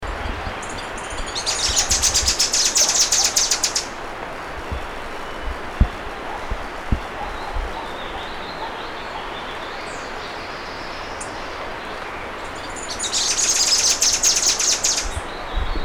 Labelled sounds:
Black-eared Hemispingus (Sphenopsis melanotis)
- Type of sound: song
- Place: Napo, Ecuador
- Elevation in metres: 1500
- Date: 2014-07-11 07:30